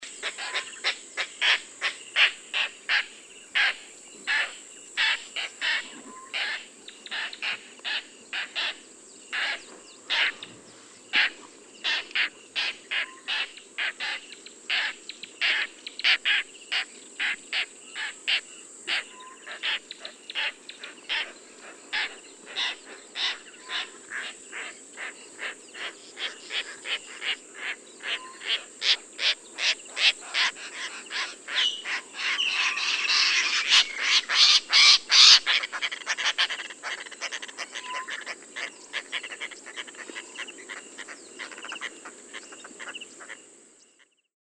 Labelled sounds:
Lilac-breasted Roller (Coracias caudatus)
- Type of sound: call
- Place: Mahango Game reserve, Namibia
- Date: 2016-11-21 8:00